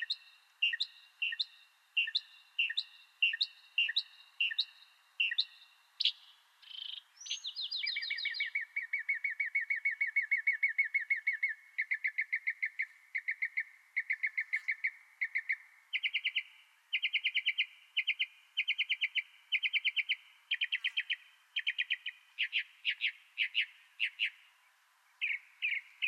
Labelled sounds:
Northern Mockingbird (Mimus polyglottos)
- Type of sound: song